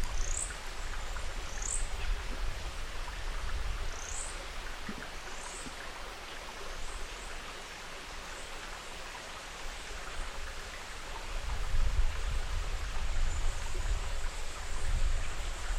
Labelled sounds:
Colombian Mountain Grackle (Macroagelaius subalaris)